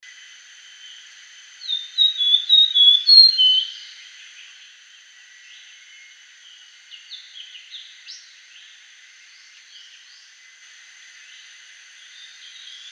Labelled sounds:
Brown Fulvetta (Alcippe brunneicauda)
- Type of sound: song
- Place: Danum Valley Field Centre, Danum Valley, Sabah, Borneo, Malaysia
- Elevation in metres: 160
- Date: 2019-03-19 10:06